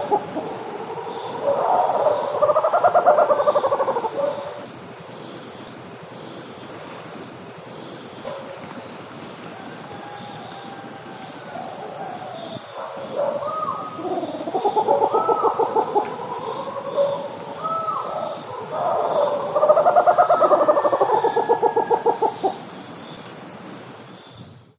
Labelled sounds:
Pacific Screech Owl (Megascops cooperi)
- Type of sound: song